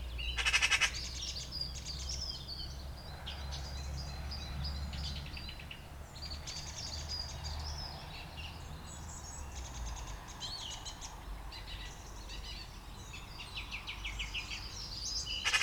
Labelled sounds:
Eurasian Magpie (Pica pica)
- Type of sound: call